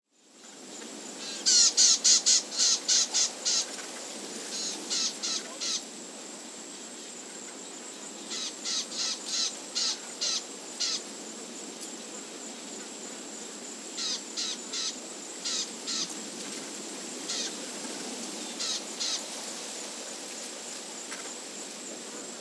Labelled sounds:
Rattling Cisticola (Cisticola chiniana)
- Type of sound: call
- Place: Manyeleti Game Reserve, South Africa
- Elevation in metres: 360
- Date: 2023-08-31 17:00